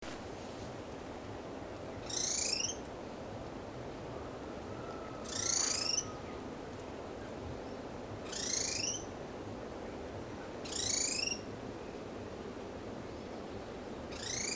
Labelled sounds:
Rufous-breasted Wren (Pheugopedius rutilus)
- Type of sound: call
- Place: Inspección de Mambita, Ubalá, Cundinamarca, Colombia
- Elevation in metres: 1100
- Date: 2015-11-12 13:30